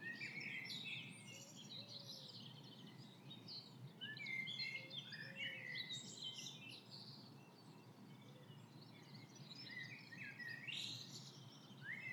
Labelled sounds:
Common Blackbird (Turdus merula)
- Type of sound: song